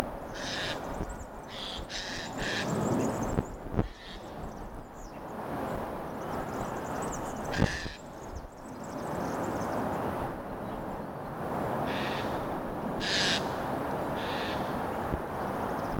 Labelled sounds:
Eurasian Jay (Garrulus glandarius)
- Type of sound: call
- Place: La Pava, Gavá, Barcelona, Catalunya, Spain
- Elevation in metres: 0
- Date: 2019-03-10 18:30